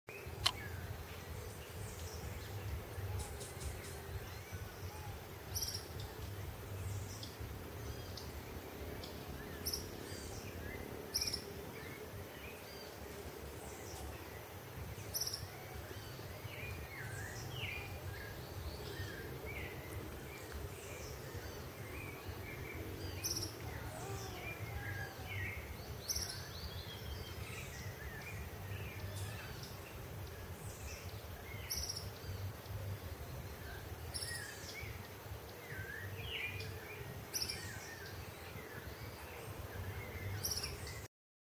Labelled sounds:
Common Tody-Flycatcher (Todirostrum cinereum)
- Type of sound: call, , call
- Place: Finca La Florida, Somotillo, Chinandega, Nicaragua
- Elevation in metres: 50
- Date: 2011-07-07 11:26